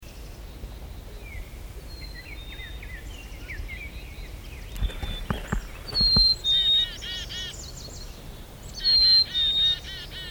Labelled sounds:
Black-capped Chickadee (Poecile atricapillus)
- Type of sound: call, song
- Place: New York (near Ashville), Watts Flats Wildlife Management Area Chautauqua County, New York, United States
- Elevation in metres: 440
- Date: 2017-05-16 10:00
- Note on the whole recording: Counter-singing, song, call. In background: Baltimore Oriole, Blue Jay, Common Yellowthroat and Yellow Warbler. No filtering or noise reduction used